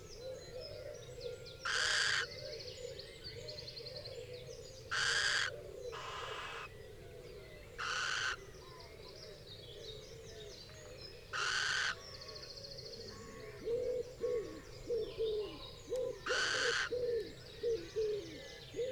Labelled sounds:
Little Owl (Athene noctua)
- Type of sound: call